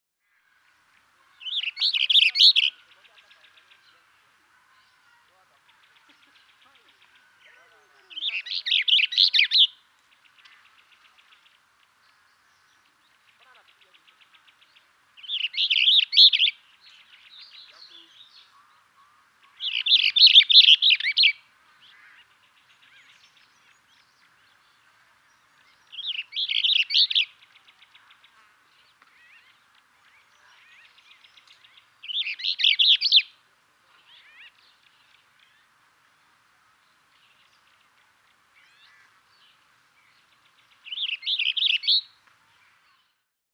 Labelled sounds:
Abyssinian Wheatear (Oenanthe lugubris)
- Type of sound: song
- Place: Oldonyosambu, Arusha, Tanzania
- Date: 2019-10-30 14:00